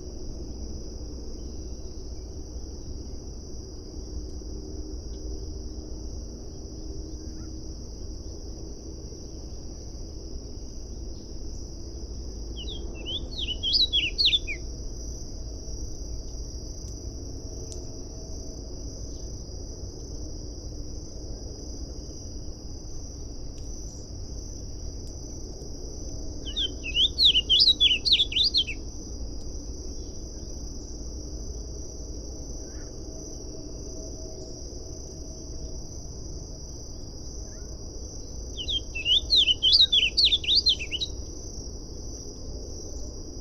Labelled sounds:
Grey-crowned Yellowthroat (Geothlypis poliocephala)
- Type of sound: song